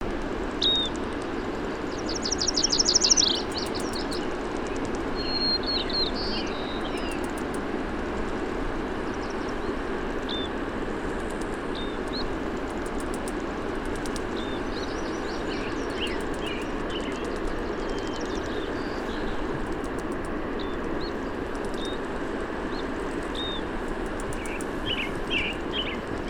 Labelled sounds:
Lazuli Bunting (Passerina amoena)
- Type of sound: song
- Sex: male
- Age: adult
- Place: Above Angel Lake, East Humboldt Range, Elko County, Nevada, United States
- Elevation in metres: 2610
- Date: 2022-06-27 10:00
- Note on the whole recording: Birds singing in a cirque bowl with dense willow, serviceberry, sagebrush, and Limber Pine